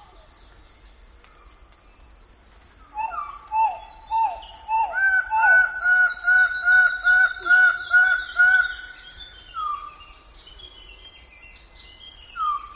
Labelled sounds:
Trumpet Manucode (Phonygammus keraudrenii)